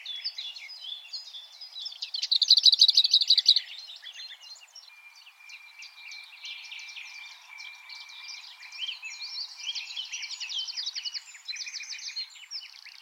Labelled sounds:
Lesser Whitethroat (Curruca curruca)
- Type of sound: song